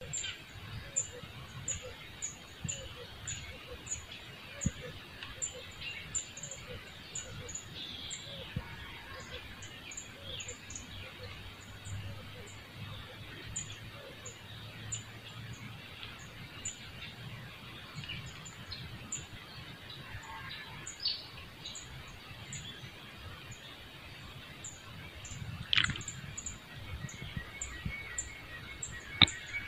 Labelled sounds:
Abyssinian Crimsonwing (Cryptospiza salvadorii)
- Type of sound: call
- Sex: female, male
- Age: adult
- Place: Loitokitok forest near the outward bound school, Kenya
- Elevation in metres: 1800
- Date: 2021-05-27 16:28
- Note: in riverine thickets